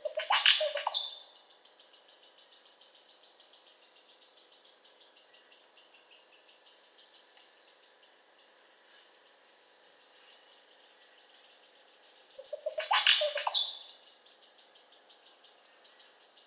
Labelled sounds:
Dusky-green Oropendola (Psarocolius atrovirens)
- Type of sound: song